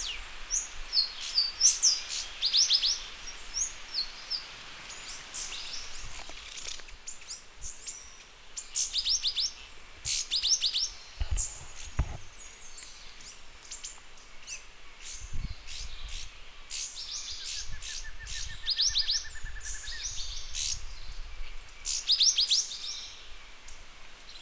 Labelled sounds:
Black-faced Grosbeak (Caryothraustes poliogaster)
- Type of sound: call